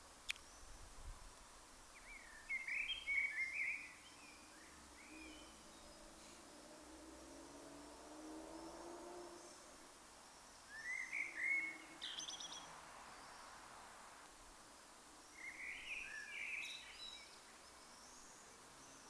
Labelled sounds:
Common Swift (Apus apus)